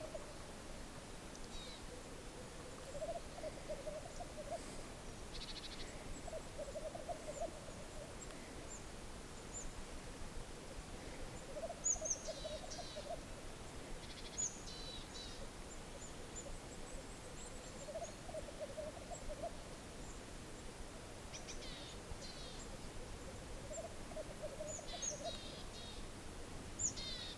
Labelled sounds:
Black Grouse (Lyrurus tetrix)
- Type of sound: song